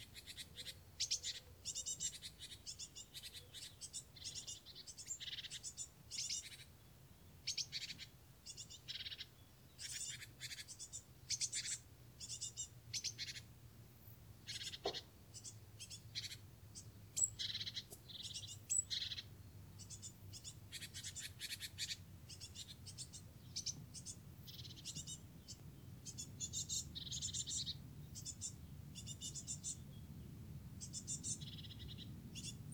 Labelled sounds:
Great Tit (Parus major)